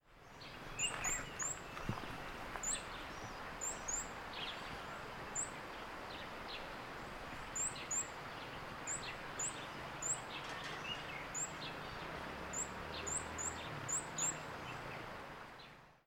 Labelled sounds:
Red-cheeked Cordon-bleu (Uraeginthus bengalus)
- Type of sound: call
- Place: Karanga River Drive, Moshi Urban, Kilimanjaro Region, Tanzania
- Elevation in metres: 950
- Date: 2019-02-15 07:30